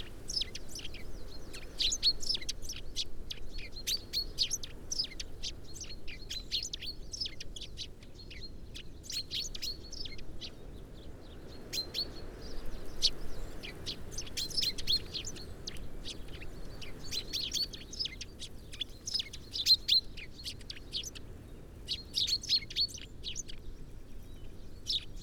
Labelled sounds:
Eurasian Tree Sparrow (Passer montanus)
- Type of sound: call